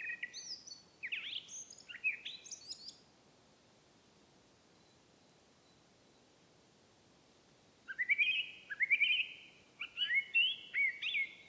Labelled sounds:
Song Thrush (Turdus philomelos)
- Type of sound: song